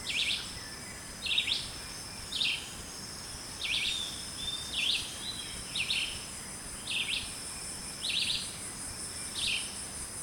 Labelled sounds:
Chivi Vireo (Vireo chivi)